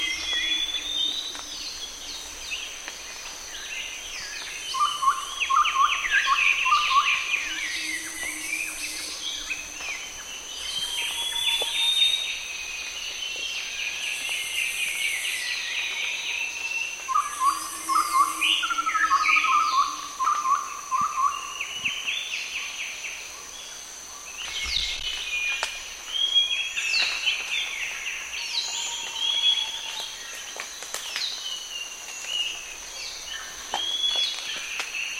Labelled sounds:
Chestnut-rumped Babbler (Stachyris maculata)
- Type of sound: call, song
- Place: Taman Negara, Pahang, Malaysia
- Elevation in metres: 100
- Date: 2013-09-10 10:30